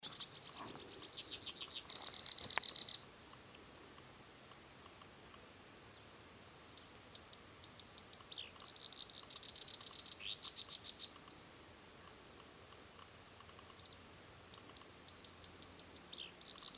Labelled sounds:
Black-browed Reed Warbler (Acrocephalus bistrigiceps)
- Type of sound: song
- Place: Aso, Kumamoto Prefecture, Japan
- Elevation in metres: 800
- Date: 2013-06-16 09:20